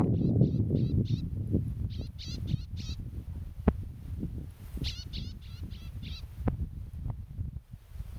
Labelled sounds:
Aberdare Cisticola (Cisticola aberdare)
- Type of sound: call
- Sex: male
- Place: Aberdare National Park, Kenya
- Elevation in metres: 3000
- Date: 2023-04-15 16:00